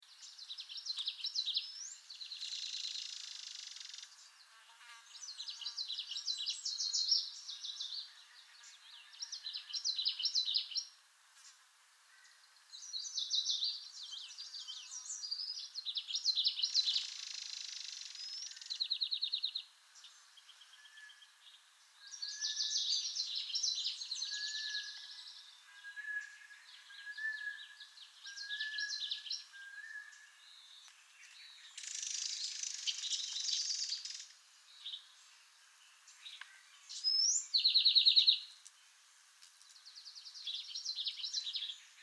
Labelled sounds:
Common Yellowthroat (Geothlypis trichas)
- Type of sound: song
- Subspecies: chryseola
- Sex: male, uncertain
- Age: adult
- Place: Las Cienegas National Conservation Area (Empire Gulch), Pima County, Arizona, United States
- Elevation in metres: 1400
- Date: 2020-05-15 08:18
- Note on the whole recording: seemed to be two competing males and at leat one female in close proximity in a willow clump above an oozing stream; a half dozen rattles, perhaps most often by a female?; interval shortened at 0:31